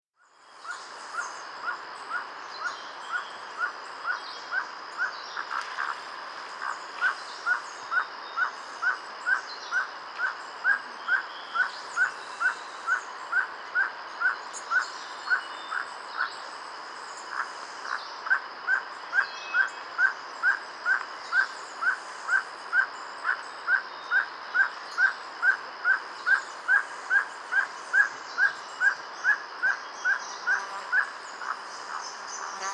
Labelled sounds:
Blue-throated Toucanet (Aulacorhynchus caeruleogularis)
- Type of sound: song
- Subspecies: caeruleogularis
- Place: Tapantí NP, Cartago, Costa Rica
- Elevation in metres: 1250
- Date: 2010-03-16 16:00